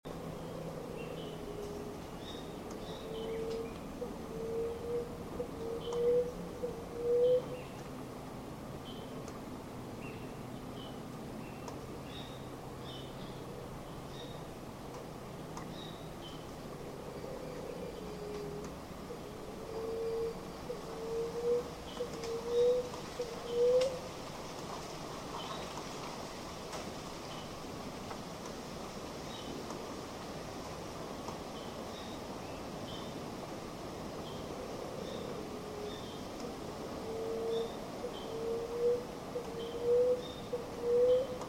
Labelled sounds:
Pacific Emerald Dove (Chalcophaps longirostris)
- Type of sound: call
- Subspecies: rogersi
- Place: Cassowary House, Kuranda, Queensland, Australia
- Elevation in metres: 360
- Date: 2015-07-22 14:30